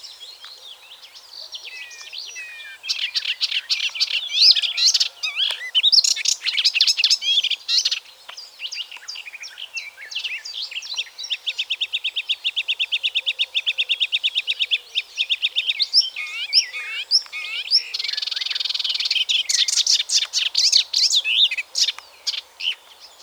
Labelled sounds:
Melodious Warbler (Hippolais polyglotta)
- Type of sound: song